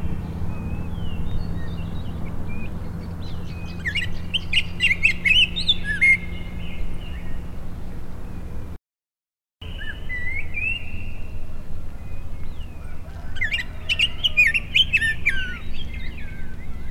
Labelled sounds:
Black-backed Grosbeak (Pheucticus aureoventris)
- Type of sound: song